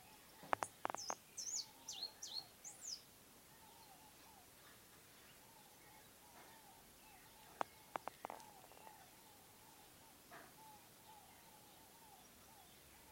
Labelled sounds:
Rusty-crowned Ground Sparrow (Melozone kieneri)
- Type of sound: song
- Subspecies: kieneri
- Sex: male
- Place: Los Guayabos, Zapopan, Jalisco, Mexico
- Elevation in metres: 1630
- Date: 2013-06-03 13:30
- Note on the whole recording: Male singing 8 meters away its nest. It was perched on the sub-canopy layer of an orange tree